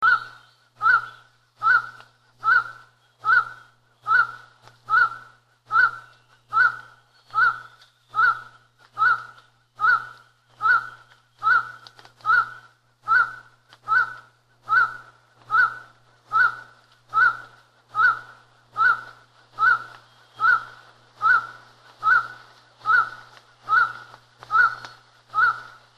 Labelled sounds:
Highland Tinamou (Nothocercus bonapartei)
- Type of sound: song
- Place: Monte Verde Cloud Forest Reserve, Costa Rica
- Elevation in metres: 1250
- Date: 1996-03-30 09:30